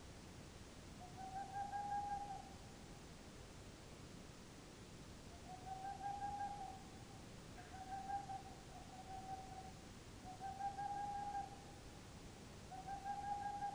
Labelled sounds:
Boreal Owl (Aegolius funereus)
- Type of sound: song